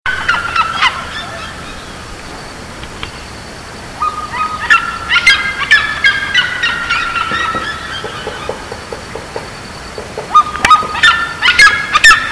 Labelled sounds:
Red-legged Seriema (Cariama cristata)
- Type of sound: song
- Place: Viçosa, Minas Gerais, Brazil
- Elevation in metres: 800
- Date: 2011-05-29 09:00